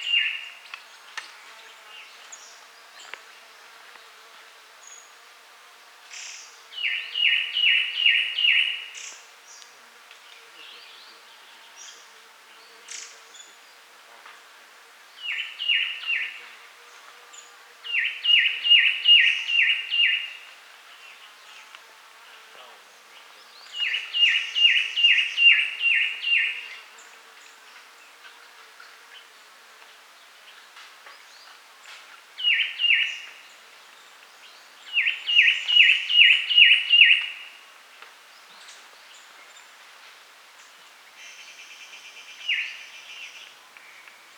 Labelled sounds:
Himalayan Cutia (Cutia nipalensis)
- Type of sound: song